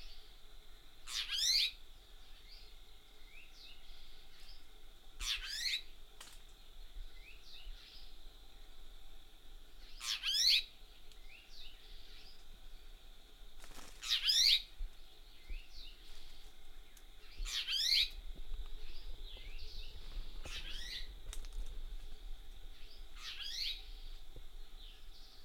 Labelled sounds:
Spotted Towhee (Pipilo maculatus)
- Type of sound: call, dawn song
- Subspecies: socorroensis
- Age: adult
- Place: Isla Socorro -- Volcán Everman, Mexico
- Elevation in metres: 950
- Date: 2022-01-08 09:30